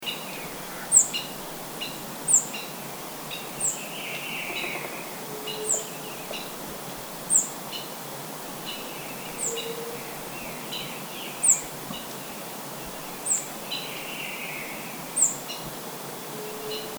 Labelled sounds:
White-lined Tanager (Tachyphonus rufus)
- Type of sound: call
- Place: Selvíria, Mato Grosso do Sul, Brazil
- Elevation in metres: 360
- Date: 2012-07-04 08:00
- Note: FNJV 29410 - Casa da Floresta